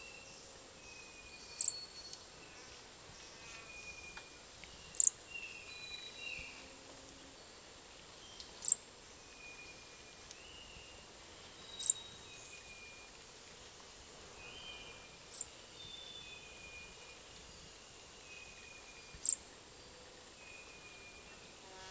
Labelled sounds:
Yellow-tufted Dacnis (Dacnis egregia)
- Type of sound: call